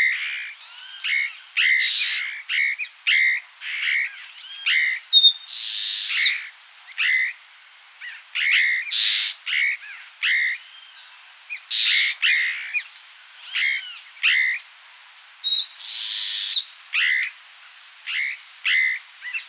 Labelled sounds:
Spot-breasted Antvireo (Dysithamnus stictothorax)
- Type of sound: call